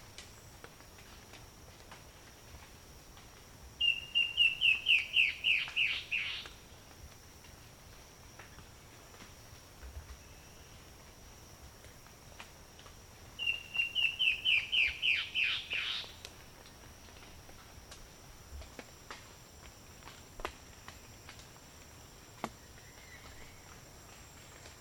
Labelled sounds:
Guianan Warbling Antbird (Hypocnemis cantator)